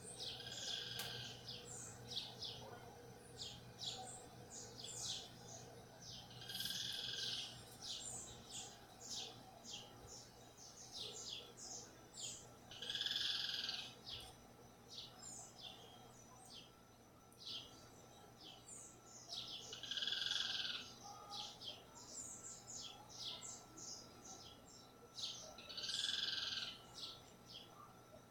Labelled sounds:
Yellow-chinned Spinetail (Certhiaxis cinnamomeus)
- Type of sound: song